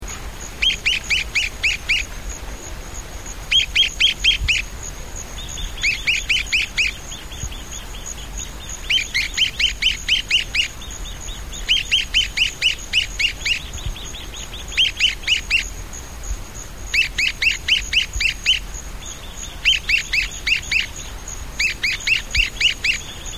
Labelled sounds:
Rufous-sided Pygmy Tyrant (Euscarthmus rufomarginatus)
- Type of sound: alarm call
- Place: Pampa de San Lorenzo, Riberalta, Beni, Bolivia
- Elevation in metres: 140
- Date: 1994-04-07 12:30